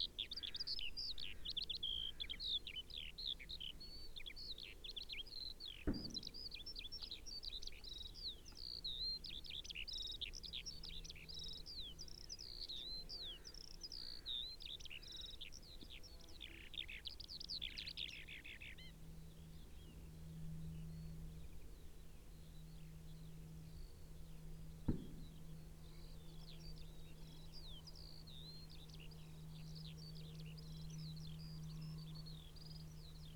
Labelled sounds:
Eurasian Skylark (Alauda arvensis)
- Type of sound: song